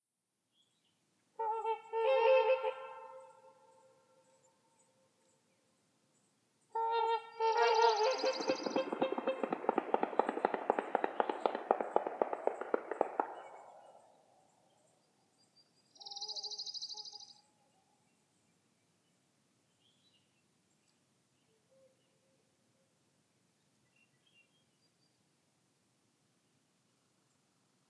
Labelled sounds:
Trumpeter Swan (Cygnus buccinator)
- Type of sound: call, song
- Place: Yukon, Unorganized (near Beaver Creek), Yukon, Yukon Territory, Canada
- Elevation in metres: 700
- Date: 2018-06-19 7:30